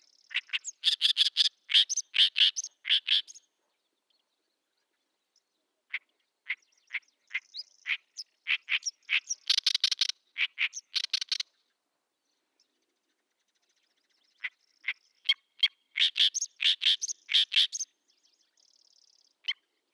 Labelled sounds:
Oriental Reed Warbler (Acrocephalus orientalis)